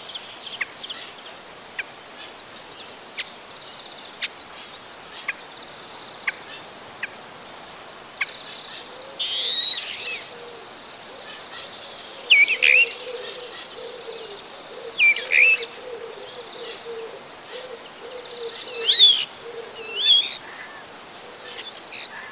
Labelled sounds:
Common Starling (Sturnus vulgaris)
- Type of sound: song